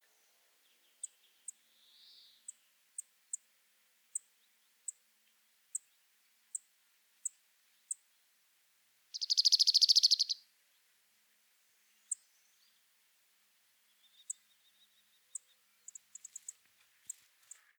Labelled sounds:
Cirl Bunting (Emberiza cirlus)
- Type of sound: call
- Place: Plouhinec, France
- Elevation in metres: 1
- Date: 2012-07-17 20:00
- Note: Calls of perched bird, then 1 songphrase, at end of recording calls when bird fly off